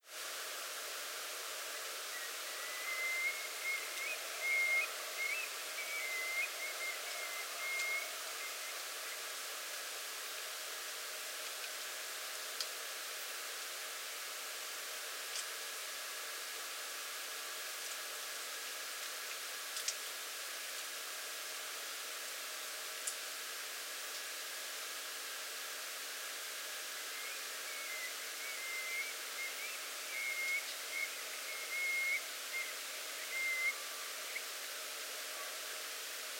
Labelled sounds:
Eurasian Stone-curlew (Burhinus oedicnemus)
- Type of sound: call
- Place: Arrondissement de Loches (near Saint-Règle), Indre-et-Loire, Centre-Val de Loire, France
- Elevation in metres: 80
- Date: 2022-08-19 02:00